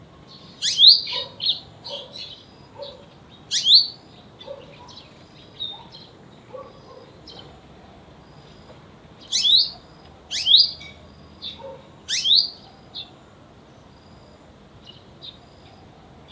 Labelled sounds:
Brown-throated Sunbird (Anthreptes malacensis)
- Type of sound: song
- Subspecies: malacensis
- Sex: male
- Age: adult
- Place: Kinta District (near Ipoh), Negeri Perak, Malaysia
- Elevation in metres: 60
- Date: 2020-07-25 08:50
- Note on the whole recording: These are the common calls made by this species and usually repeated in varying frequency – can be rapid in sequence (every second) or 3-5 seconds part. HBW 2020 describes these 2-3 note calls as the ‘song’ and translates them as “sweet-sweet”, or “swit-swit-sweet”. The sonogram is fascinating in its structure, showing far more complexity to the ‘song’ than what we hear with our ears